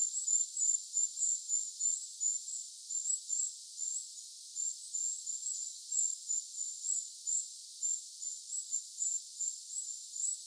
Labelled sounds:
Goldcrest (Regulus regulus)
- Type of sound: call